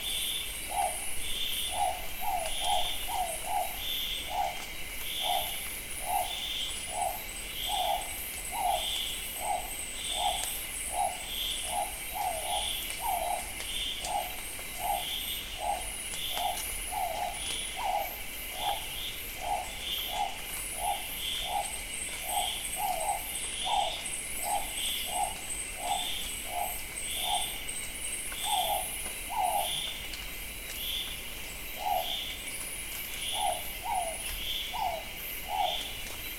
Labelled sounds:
Papuan Boobook (Ninox theomacha)
- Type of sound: song